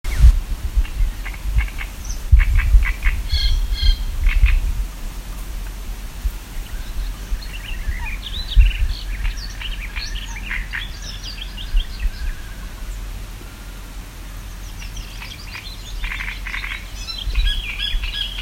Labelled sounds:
Great Reed Warbler (Acrocephalus arundinaceus)
- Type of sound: song
- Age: adult
- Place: Time, Rogaland, Norway
- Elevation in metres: 70
- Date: 2019-06-22 07:30
- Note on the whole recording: Bird singing in trees (birch and or) next to a lake